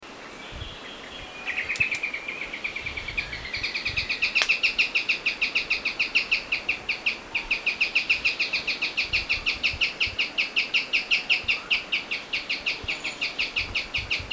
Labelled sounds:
Yellow-whiskered Greenbul (Eurillas latirostris)
- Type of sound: call
- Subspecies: latirostris
- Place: Gwassi Hills, Kenya
- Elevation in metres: 1850
- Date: 2014-11-04 09:30